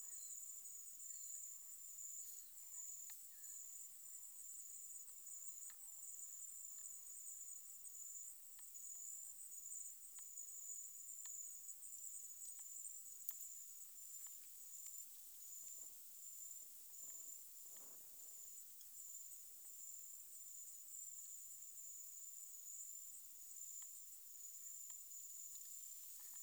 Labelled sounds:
Helicocercus triguttatus
- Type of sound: calling song